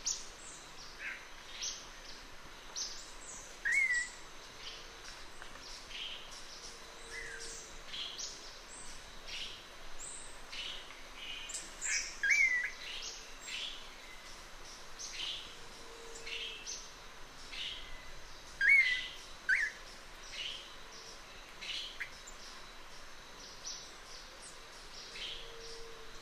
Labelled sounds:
Long-tailed Manakin (Chiroxiphia linearis)
- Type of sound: song